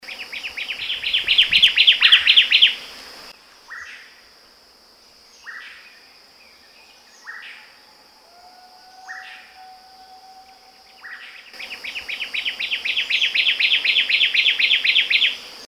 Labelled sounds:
Bangwa Forest Warbler (Bradypterus bangwaensis)
- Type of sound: song
- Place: Mount Oku, Bamenda Highlands, Cameroon
- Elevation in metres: 2250
- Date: 2012-04-05
- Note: Singing from dense undergrowth, started behind me so it's a bit faint for the first bit, bird moved about us constantly, I filtered out some of the background noise